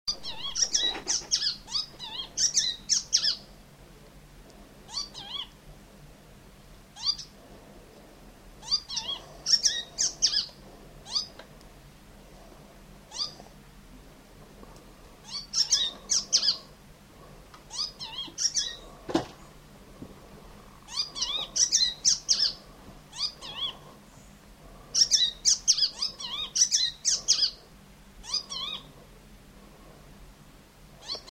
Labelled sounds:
Blue-capped Ifrit (Ifrita kowaldi)
- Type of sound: call
- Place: Kumul Lodge, Enga province, Papua New Guinea
- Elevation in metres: 2800
- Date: 2015-08-22 13:30
- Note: These two birds were calling really loudly and over long periods, just by the lodge, and for no obvious reason. Did not appear to be juvenile either